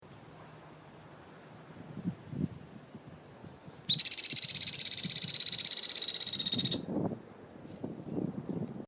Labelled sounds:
Striped Woodpecker (Veniliornis lignarius)
- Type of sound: call
- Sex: male
- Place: El Chaltén, Lago Argentino Department, Santa Cruz, Argentina
- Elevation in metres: 420
- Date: 2015-01-29 16:30
- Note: Bird was ~20 ft from me in dense nothofagus forest, foraging at about eye level and calling intermittently. Weather was warm, ~70F and full sun with little wind